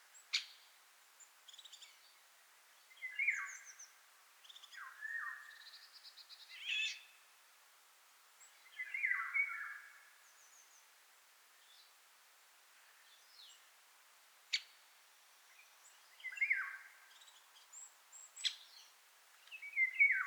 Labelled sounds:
Eurasian Golden Oriole (Oriolus oriolus)